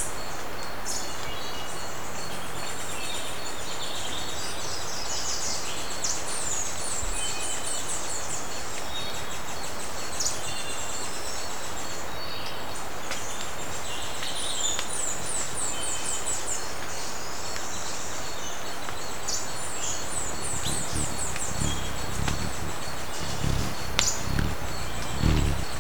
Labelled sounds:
Montane Woodcreeper (Lepidocolaptes lacrymiger)
- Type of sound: song